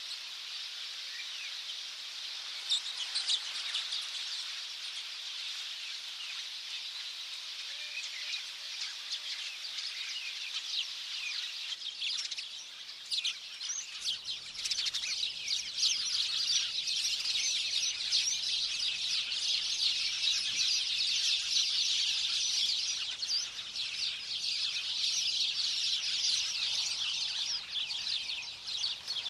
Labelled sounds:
Spanish Sparrow (Passer hispaniolensis)